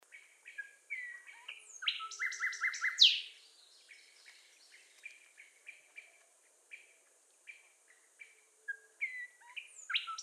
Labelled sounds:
Sinaloa Wren (Thryophilus sinaloa)
- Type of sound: song
- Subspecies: cinereus
- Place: Parque La Colorada, Álamos, Sonora, Mexico
- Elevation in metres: 400
- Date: 2018-07-24 18:26